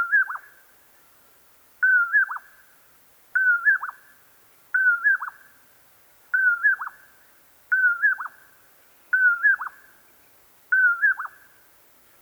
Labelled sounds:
Common Poorwill (Phalaenoptilus nuttallii)
- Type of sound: song